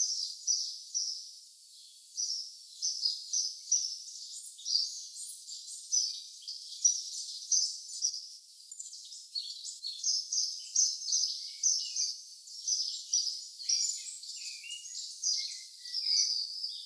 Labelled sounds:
House Sparrow (Passer domesticus)
- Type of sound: call